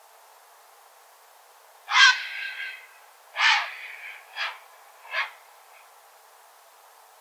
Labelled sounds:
Grey Heron (Ardea cinerea)
- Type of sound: alarm call
- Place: Greifswald, Mecklenburg-Vorpommern, Germany
- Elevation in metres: 0
- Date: 2020-11-14 01:20
- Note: Tascam DR-100 MKIII + Sennheiser MK-400; pegel triggered at -24dB; some echo; wav: 48kHz 24bit; mp3: 320 kBps, HP700Hz24dB, NR12dB